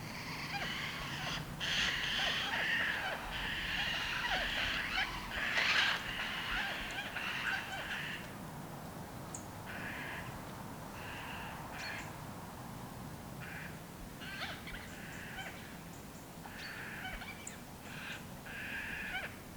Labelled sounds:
Eurasian Jay (Garrulus glandarius)
- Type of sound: call